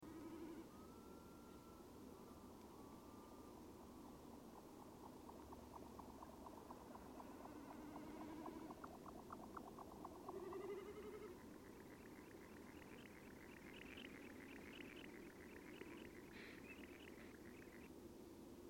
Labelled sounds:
Jack Snipe (Lymnocryptes minimus)
- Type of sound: song
- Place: Timaden. Årebolet, Tibro, Västergötland, Sweden
- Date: 2009-04-22